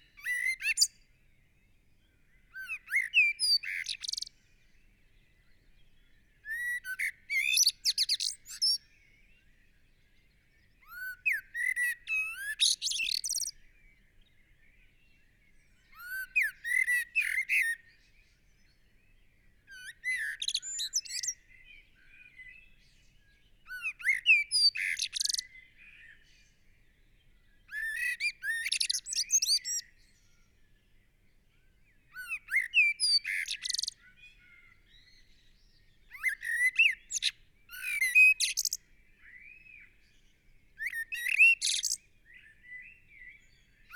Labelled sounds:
Common Blackbird (Turdus merula)
- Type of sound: song